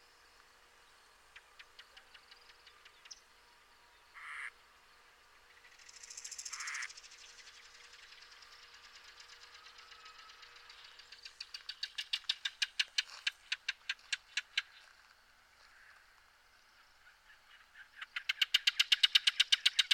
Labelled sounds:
Cactus Wren (Campylorhynchus brunneicapillus)
- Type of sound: call